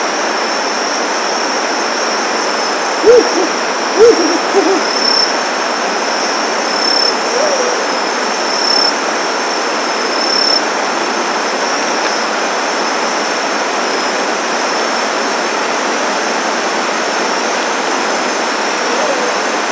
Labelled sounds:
African Wood Owl (Strix woodfordii)
- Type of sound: song